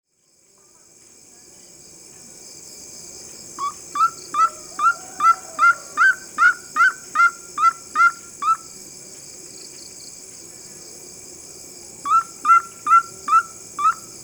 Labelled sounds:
Pale-vented Bush-hen (Amaurornis moluccana)
- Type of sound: call
- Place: Lolobata National Park, Binagara Halmahera, Indonesia
- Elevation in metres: 190
- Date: 2015-01-04 18:16